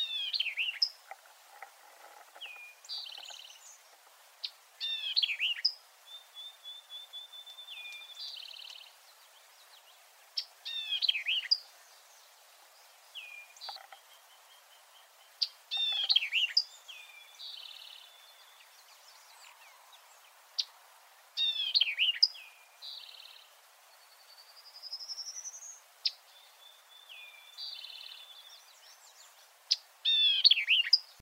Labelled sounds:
White-eyed Vireo (Vireo griseus)
- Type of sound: song